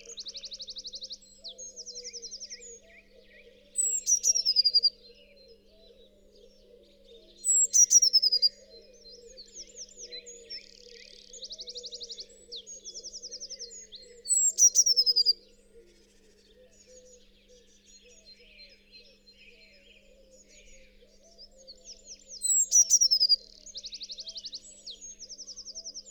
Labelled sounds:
Eurasian Blue Tit (Cyanistes caeruleus)
- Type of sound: song